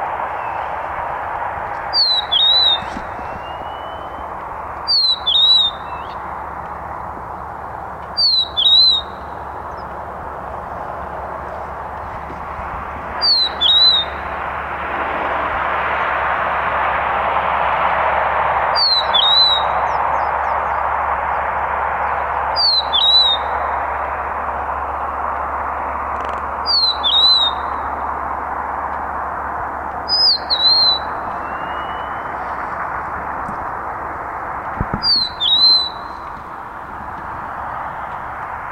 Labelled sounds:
Rufous-naped Lark (Mirafra africana)
- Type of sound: call